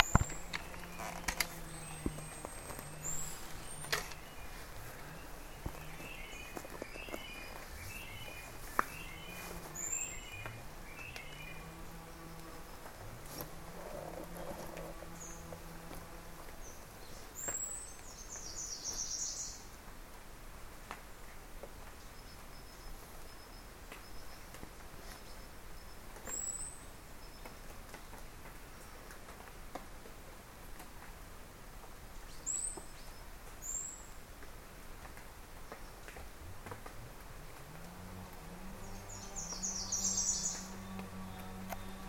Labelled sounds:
Orange-breasted Fruiteater (Pipreola jucunda)
- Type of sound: song
- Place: Mashpi Road, Pichincha, Ecuador
- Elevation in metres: 1400
- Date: 2014-02-28 08:30